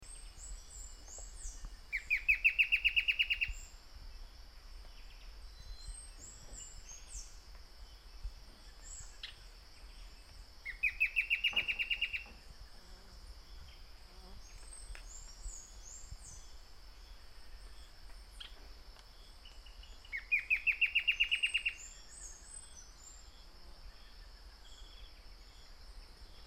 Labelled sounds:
Dusky Antbird (Cercomacroides tyrannina)
- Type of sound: song
- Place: Reserva El Copal, Cartago, Costa Rica
- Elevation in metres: 1000
- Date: 2013-07-05 05:30
- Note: Song from male, given from within a dense, climbing Philodendron vine, about 10m above ground level. Cloudforest with natural clearing